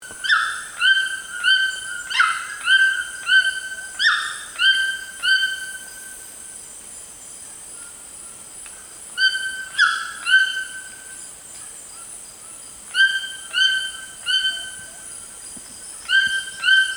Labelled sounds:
White-throated Toucan (Ramphastos tucanus)
- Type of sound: call
- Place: Cristalino Jungle Lodge, Alta Floresta, Mato Grosso, Brazil
- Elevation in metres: 260
- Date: 2018-11-06 16:30
- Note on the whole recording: About 120ft away in canopy of terra firme